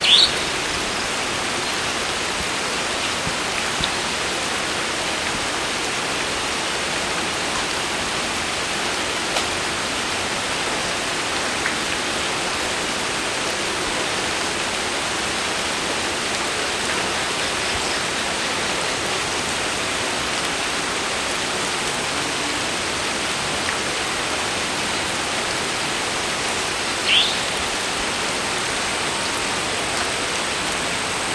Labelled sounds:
Savanna Nightjar (Caprimulgus affinis)
- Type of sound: flight call, song
- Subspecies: affinis
- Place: Meru Valley, Ipoh, Kinta, Perak, Malaysia
- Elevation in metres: 80
- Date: 2013-08-30 18:30